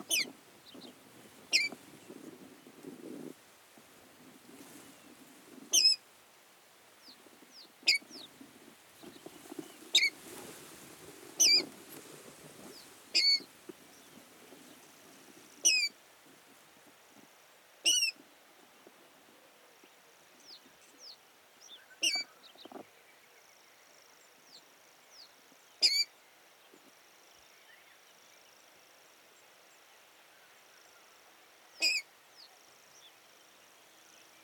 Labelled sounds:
Water Rail (Rallus aquaticus)
- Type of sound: alarm call